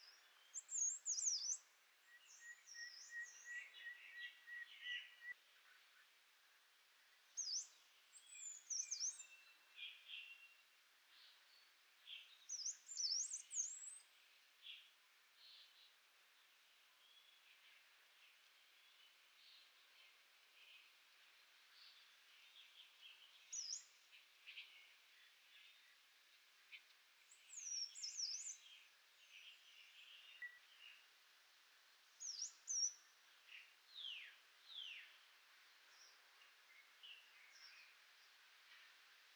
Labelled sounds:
Yellow-browed Warbler (Phylloscopus inornatus)
- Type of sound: song